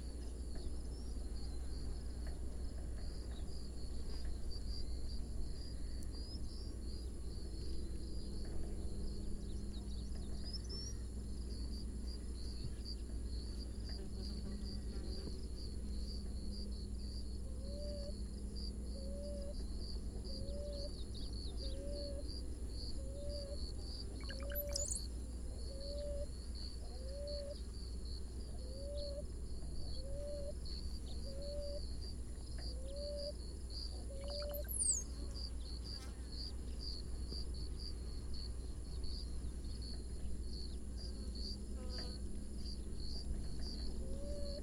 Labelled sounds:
Common Ground Dove (Columbina passerina)
- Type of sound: song